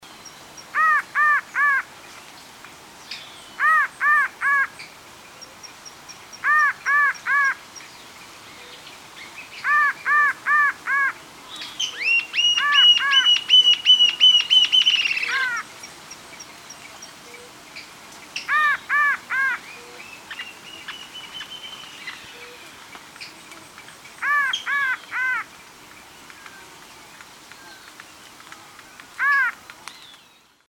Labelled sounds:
Rufous-tailed Jacamar (Galbula ruficauda)
- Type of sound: song
- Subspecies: rufoviridis
- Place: Cavernas do Peruaçu National Park, Brazil
- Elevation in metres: 750
- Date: 2002-02-09 12:07